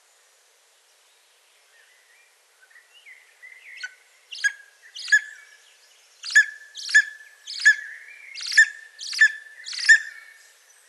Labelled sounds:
Greater Spotted Eagle (Clanga clanga)
- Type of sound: call